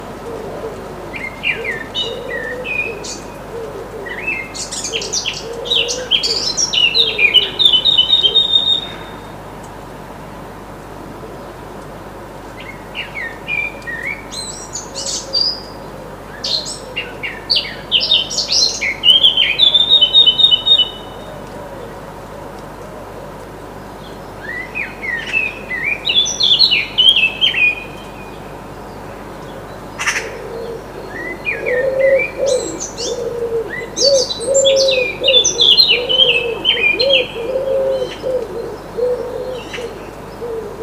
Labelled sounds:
Eurasian Blackcap (Sylvia atricapilla)
- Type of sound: imitation, song
- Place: Montpellier, Hérault, Occitanie, France
- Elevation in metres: 40
- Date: 2021-05-26 06:02